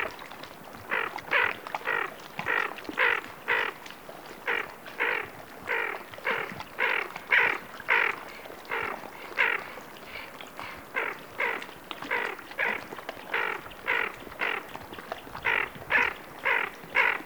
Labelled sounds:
Tufted Duck (Aythya fuligula)
- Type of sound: alarm call